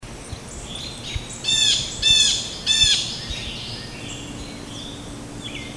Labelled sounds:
Blue Jay (Cyanocitta cristata)
- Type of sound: call
- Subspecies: cristata
- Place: Knoxville, Tennessee, United States
- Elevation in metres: 100
- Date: 2010-07-04